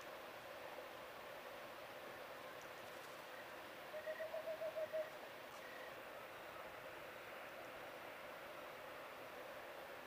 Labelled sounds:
Whiskered Screech Owl (Megascops trichopsis)
- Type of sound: song